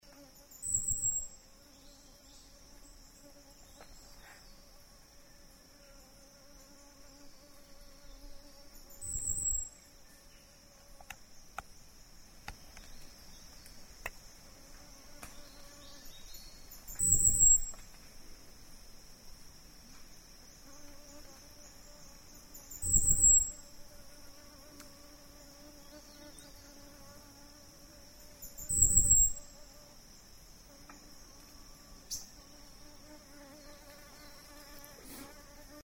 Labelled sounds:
Sulawesi Bush Warbler (Locustella castanea)
- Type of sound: call, song
- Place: Gunung Ambang, Sulawesi, Indonesia
- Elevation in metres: 1300
- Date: 2011-08-17 10:20